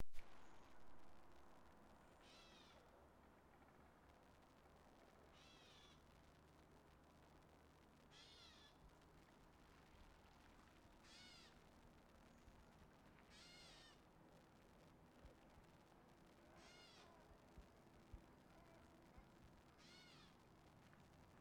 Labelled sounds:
Grey Catbird (Dumetella carolinensis)
- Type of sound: call
- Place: Schwan Lake, Santa Cruz County, California, United States
- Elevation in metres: 10
- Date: 2013-11-02 12:02
- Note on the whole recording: Natural vocalizations (mew calls) of a bird foraging at the top of a Coffeeberry. Recorded with a Sennheiser shotgun mic and Marantz PMD661 recorder from the UC Santa Cruz Biology Teaching Lab. Recorded as a WAV file, converted to mp3